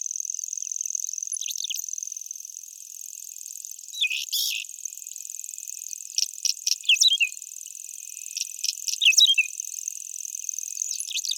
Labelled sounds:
Common Grasshopper Warbler (Locustella naevia)
- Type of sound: song